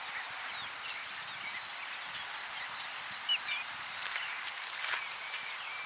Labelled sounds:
Piping Plover (Charadrius melodus)
- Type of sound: flight call
- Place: Boyd Lake State Park, Larimer County, Colorado, United States
- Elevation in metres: 1500
- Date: 2017-05-09 19:20
- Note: "Peeplo" call, given in flight at 0:03. Recording amplified and filtered for clarity. This is a very rare bird for this location